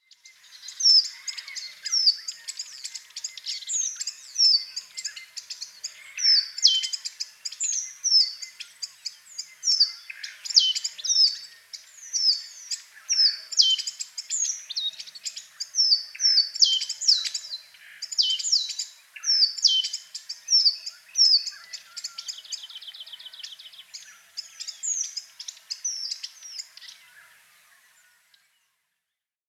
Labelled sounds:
Chestnut-rumped Thornbill (Acanthiza uropygialis)
- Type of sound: call, song
- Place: Bowra Station, near Cunnamulla, Queensland, Australia
- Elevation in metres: 200
- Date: 2015-10-14 10:00